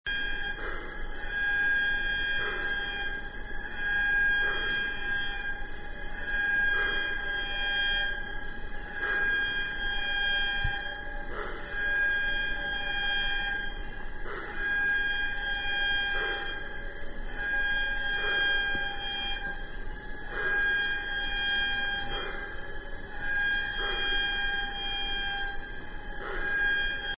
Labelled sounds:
Bornean Ground Cuckoo (Carpococcyx radiceus)
- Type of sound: call
- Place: Selinsing, Gunung Palung National Park, West Kalimantan, Borneo, Indonesia
- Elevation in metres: 60
- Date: 2000-09-01